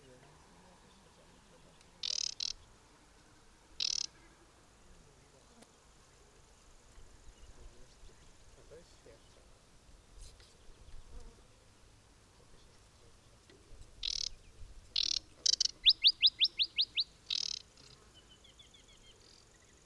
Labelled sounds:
Aquatic Warbler (Acrocephalus paludicola)
- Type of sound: song